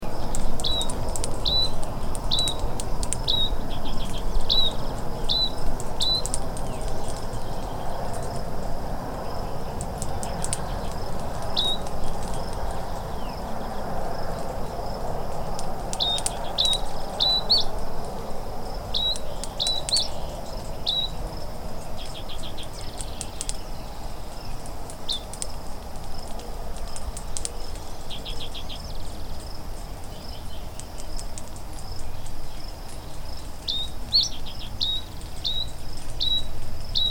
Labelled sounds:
American Dusky Flycatcher (Empidonax oberholseri)
- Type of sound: call
- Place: Morefield CG, Mesa Verde Nat Park, Montezuma County, Colorado, United States
- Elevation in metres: 2300
- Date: 2014-06-02 19:28